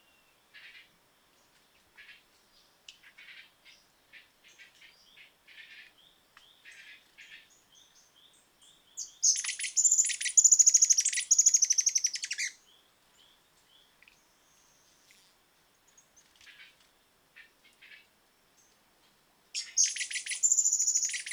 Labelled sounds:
Roraiman Flycatcher (Myiophobus roraimae)